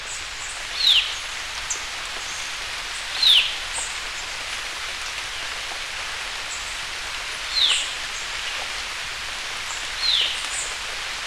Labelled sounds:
Turquoise Jay (Cyanolyca turcosa)
- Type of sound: call
- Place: Bellavista, Pichincha, Ecuador
- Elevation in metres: 2250
- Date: 2006-02-24 16:00
- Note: ID certainty 90%. (Archiv. tape 194 side B track 34 seq. A)